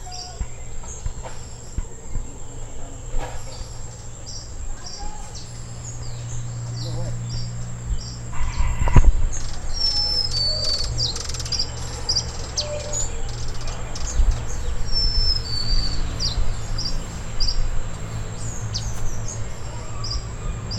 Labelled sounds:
Scaly-breasted Hummingbird (Phaeochroa cuvierii)
- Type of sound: song